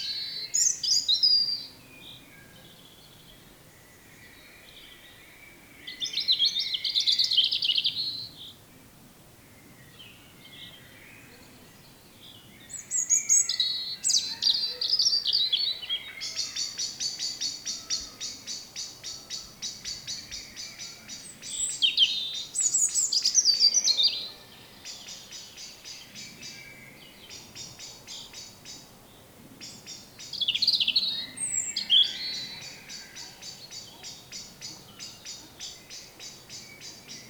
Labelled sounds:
European Robin (Erithacus rubecula)
- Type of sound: song